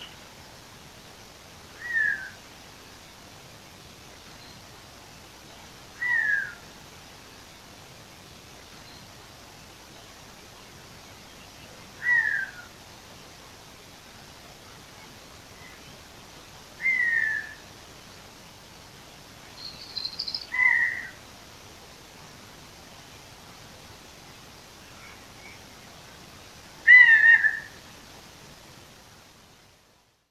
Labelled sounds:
Long-legged Buzzard (Buteo rufinus)
- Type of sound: flight call